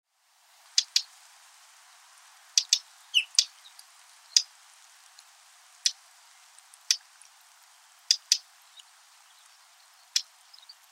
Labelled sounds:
Whinchat (Saxicola rubetra)
- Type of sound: call
- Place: Lümanda vald, Saaremaa, Estonia
- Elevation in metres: 0
- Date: 2017-06-30 10:39